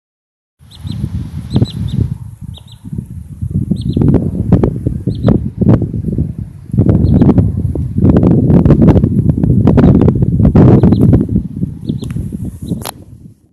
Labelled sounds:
Wood Sandpiper (Tringa glareola)
- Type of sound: flight call
- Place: Sainte-Léocadie, Pyrénées-Orientales, Occitanie, France
- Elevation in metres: 1200
- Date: 2017-08-06 06:30